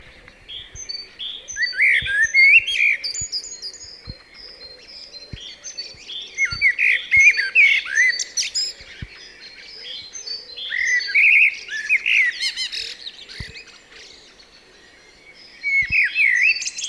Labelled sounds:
Common Blackbird (Turdus merula)
- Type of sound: song
- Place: Falsterbo bird observatory and ringing station, Sweden
- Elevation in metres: 8
- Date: 2010-05-20 04:10
- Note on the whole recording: Early morning before sunrise